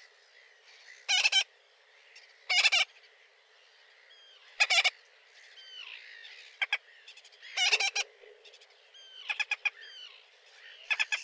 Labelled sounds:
Gull-billed Tern (Gelochelidon nilotica)